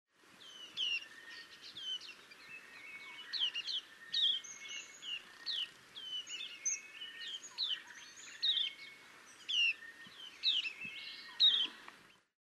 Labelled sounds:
Cape White-eye (Zosterops virens)
- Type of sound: call
- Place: Xumeni Forest, Kwazulu-Natal, South Africa
- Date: 2014-10-30 10:00